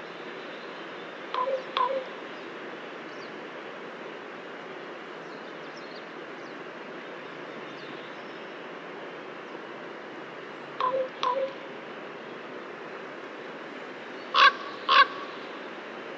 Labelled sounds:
Northern Raven (Corvus corax)
- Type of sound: call